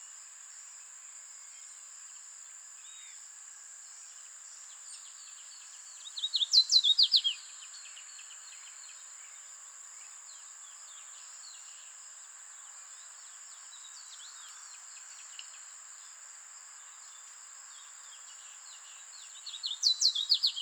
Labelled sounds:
Mangrove Warbler (Setophaga petechia)
- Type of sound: song